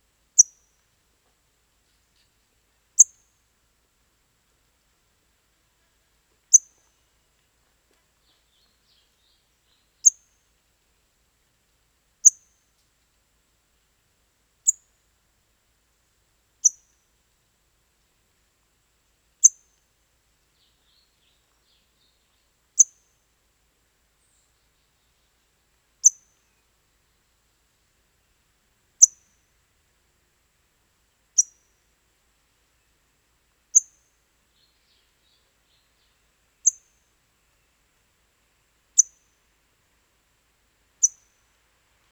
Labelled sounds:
Blue Bunting (Cyanocompsa parellina)
- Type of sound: call